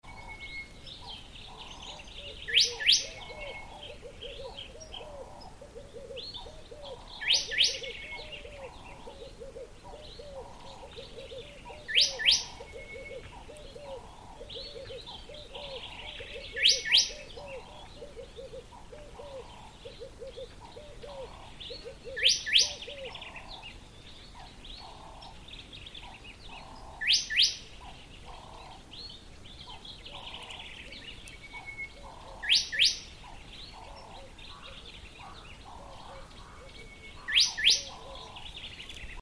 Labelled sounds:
Common Square-tailed Drongo (Dicrurus ludwigii)
- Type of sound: call
- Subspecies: ludwigii
- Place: Inhaca island, Mozambique
- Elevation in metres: 10
- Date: 2010-08-08 06:45
- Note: One of several call types heard (cf. other recordings)